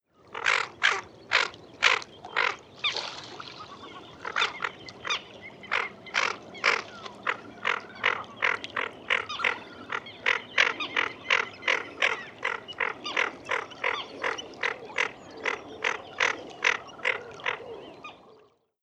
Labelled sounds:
Tufted Duck (Aythya fuligula)
- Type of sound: call
- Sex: female, male
- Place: Långviksskatan, Umeå kommun, Västerbottens län, Sweden
- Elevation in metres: 0
- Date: 2021-05-19 19:00